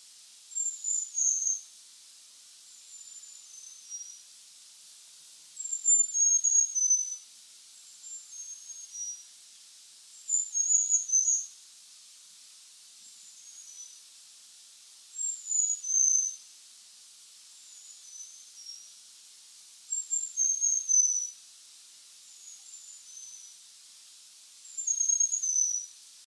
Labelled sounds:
Small Niltava (Niltava macgrigoriae)
- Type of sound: song